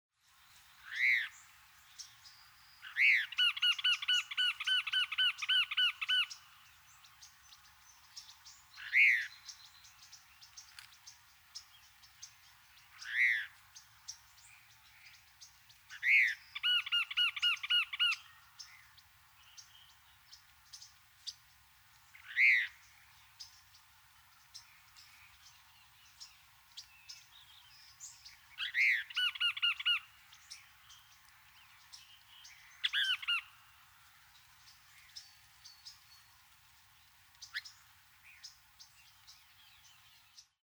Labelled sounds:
Cassin's Kingbird (Tyrannus vociferans)
- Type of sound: call
- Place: Otay Lakes, San Diego Co., California, United States
- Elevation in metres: 140
- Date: 2013-01-31 08:37